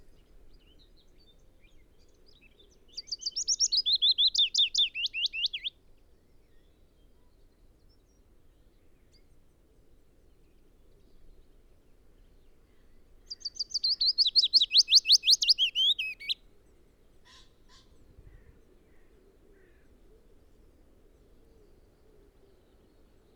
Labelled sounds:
Willow Warbler (Phylloscopus trochilus)
- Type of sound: song
- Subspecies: trochilus
- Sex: male
- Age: adult
- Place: Ryedale District (near West Lutton), North Yorkshire, England, United Kingdom
- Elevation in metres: 90
- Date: 2022-05-07 08:50